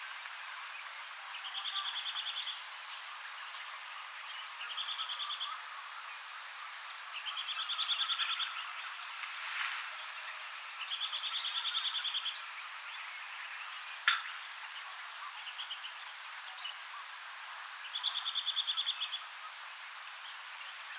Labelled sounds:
Senegal Eremomela (Eremomela pusilla)
- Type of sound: song
- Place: Coagri, Quinhámel, Biombo, Guinea-Bissau
- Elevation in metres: 10
- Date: 2019-03-10 09:00